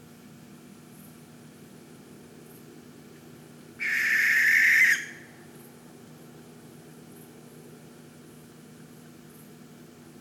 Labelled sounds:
Western Barn Owl (Tyto alba)
- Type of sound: call
- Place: Jauche, Brabant Wallon, Wallonie, Belgium
- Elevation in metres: 100
- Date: 2021-08-14 02:13